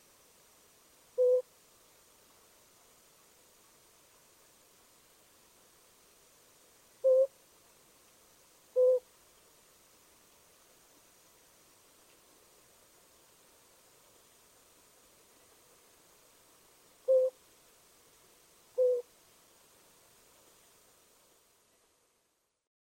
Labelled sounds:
Blue Ground Dove (Claravis pretiosa)
- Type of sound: Song